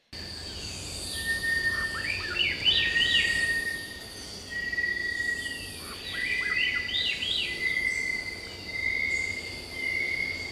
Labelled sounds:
Little Tinamou (Crypturellus soui)
- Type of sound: song
- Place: Reserva privada Yotoco, Yotoco, Valle del Cauca, Colombia
- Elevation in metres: 1400
- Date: 2003-02-12